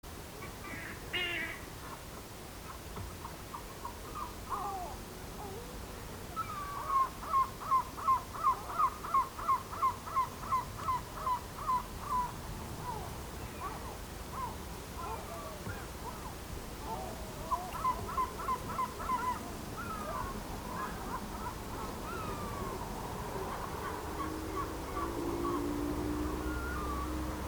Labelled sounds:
Caspian Gull (Larus cachinnans)
- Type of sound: call, song
- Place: Alushta, Russian Federation
- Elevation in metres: 160
- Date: 2016-08-05 12:00